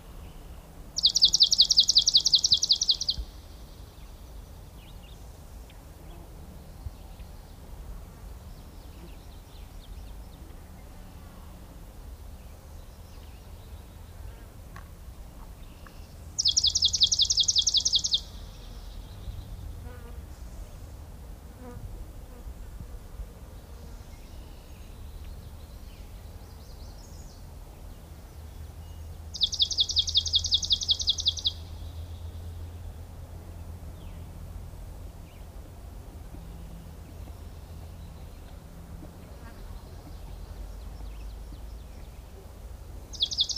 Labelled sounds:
Swamp Sparrow (Melospiza georgiana)
- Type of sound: song